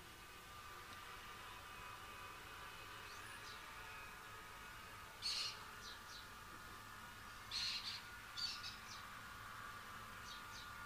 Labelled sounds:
Lesser Kestrel (Falco naumanni)